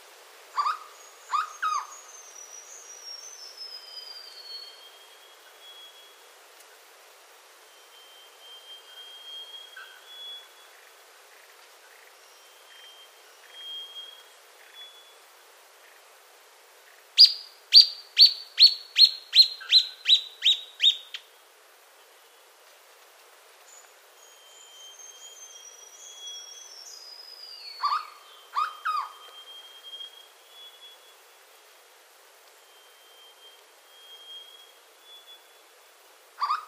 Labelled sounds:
Hooded Berryeater (Carpornis cucullata)
- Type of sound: song